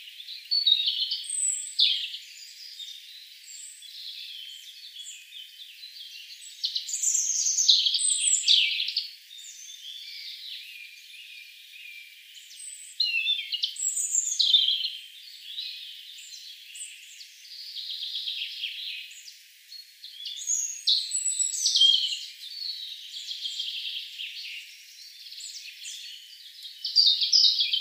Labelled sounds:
European Robin (Erithacus rubecula)
- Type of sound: song